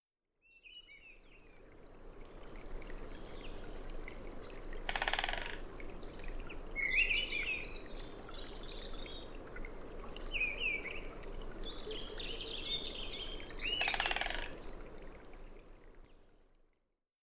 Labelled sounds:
Great Spotted Woodpecker (Dendrocopos major)
- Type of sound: drumming
- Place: Ripollès (near Queralbs), Girona, Catalunya, Spain
- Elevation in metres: 2100
- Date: 2020-02-22 8:00